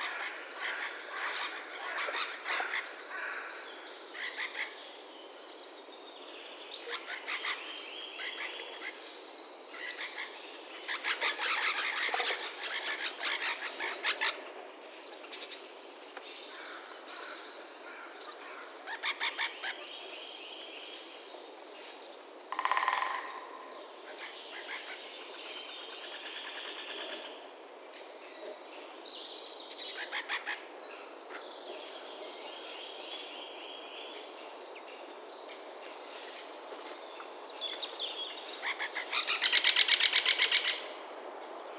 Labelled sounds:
Great Spotted Woodpecker (Dendrocopos major)